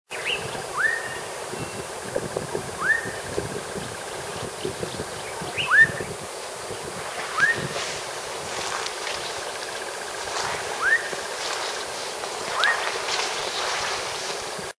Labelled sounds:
Southern Boubou (Laniarius ferrugineus)
- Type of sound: song
- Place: Kruger National Park, South Africa